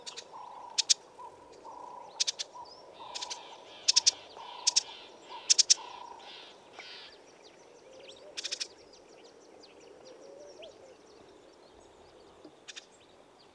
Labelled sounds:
Dusky Sunbird (Cinnyris fuscus)
- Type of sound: call
- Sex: male
- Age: juvenile
- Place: Makana Local Municipality (near Glen Ambrose), Western District, Eastern Cape, South Africa
- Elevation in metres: 500
- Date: 2021-07-04 08:00
- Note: Young male in transitional plumage calling from the top of a bush in the early morning in a sheltered valley in mid winter